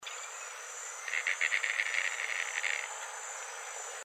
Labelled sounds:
Anhinga (Anhinga anhinga)
- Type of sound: grunts
- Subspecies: anhinga
- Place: Sinnamary, Cayenne, French Guiana
- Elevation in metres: 10
- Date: 2015-02-27 6:45